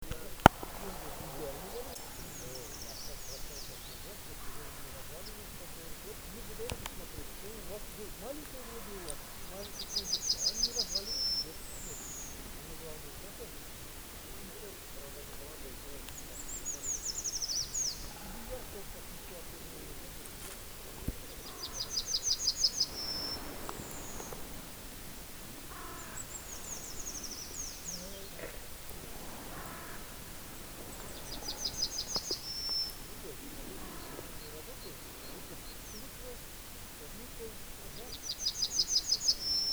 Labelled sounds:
Eurasian Treecreeper (Certhia familiaris)
- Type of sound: song
- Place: Kilemarskiy rayon, Respublika Mariy El, Russian Federation
- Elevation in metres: 100
- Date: 2016-04-02 07:30